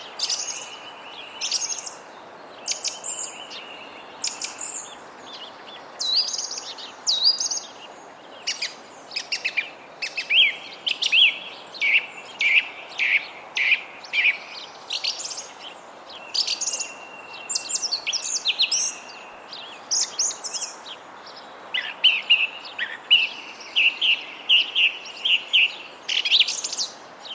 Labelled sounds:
Song Thrush (Turdus philomelos)
- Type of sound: song